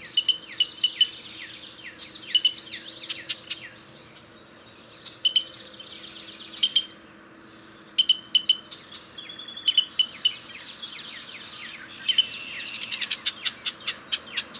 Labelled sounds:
Virginia Rail (Rallus limicola)
- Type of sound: call